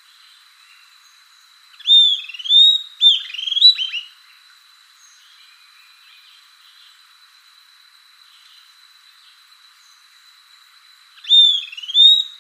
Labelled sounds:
Southern Antpipit (Corythopis delalandi)
- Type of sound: song